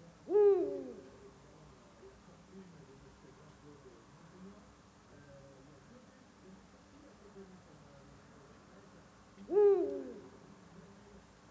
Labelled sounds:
Eurasian Eagle-Owl (Bubo bubo)
- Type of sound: song